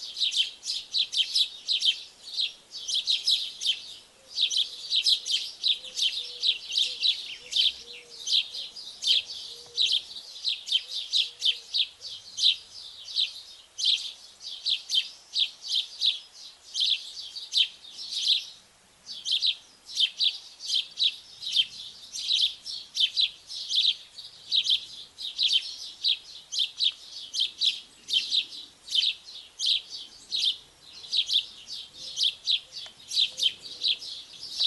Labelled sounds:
House Sparrow (Passer domesticus)